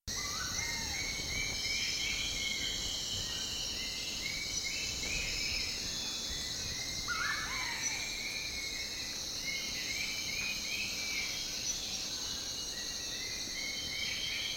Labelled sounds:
Scaly-breasted Woodpecker (Celeus grammicus)
- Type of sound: song
- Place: Caquetá, Solano, PNN Chiribiquete, Mesay Alto, Colombia
- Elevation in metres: 350
- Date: 2000-01-01